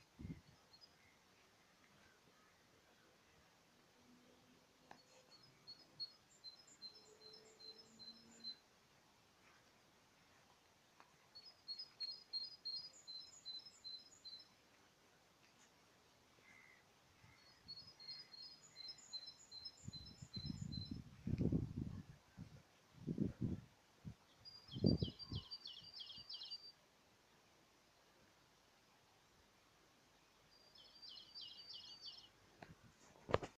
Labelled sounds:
Great Tit (Parus major)
- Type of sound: song